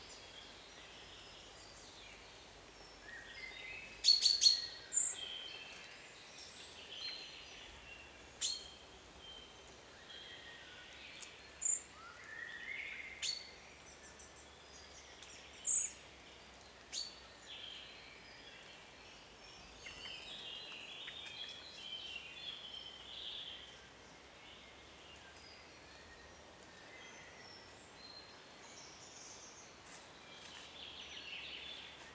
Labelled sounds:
Common Chaffinch (Fringilla coelebs)
- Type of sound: song